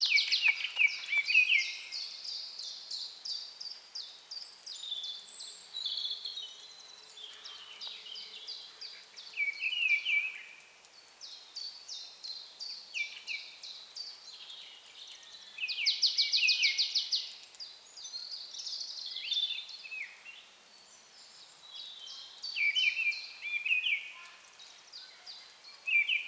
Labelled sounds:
Mistle Thrush (Turdus viscivorus)
- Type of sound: song
- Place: Groß-Gerau (near Mörfelden-Walldorf), Darmstadt, Hessen, Germany
- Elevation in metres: 110
- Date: 2020-04-04 13:30